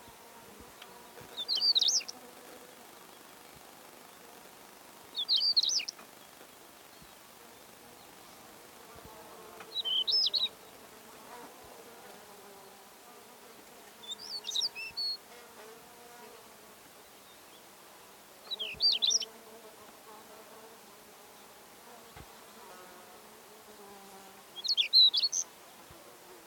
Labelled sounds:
Stejneger's Stonechat (Saxicola stejnegeri)
- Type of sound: song
- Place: Pyeongchang-gun, Gangwon-do, South Korea
- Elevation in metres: 1300
- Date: 2021-05-30 09:30